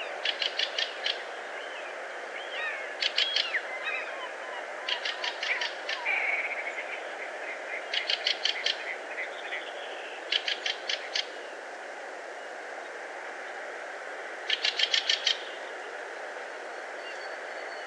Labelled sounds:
Fieldfare (Turdus pilaris)
- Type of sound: call